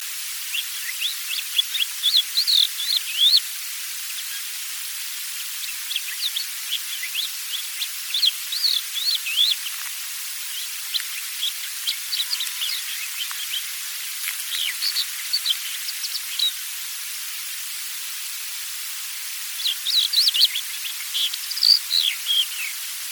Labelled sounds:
Thekla's Lark (Galerida theklae)
- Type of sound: song
- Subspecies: ruficolor
- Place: near Taliouine, Morocco
- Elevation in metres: 1300
- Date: 2011-03-17
- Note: song of a bird walking on the ground and feeding